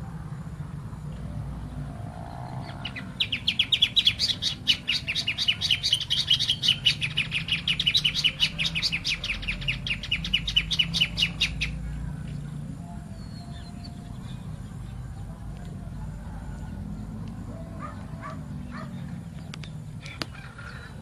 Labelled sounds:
Band-tailed Hornero (Furnarius figulus)
- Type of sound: song/dueto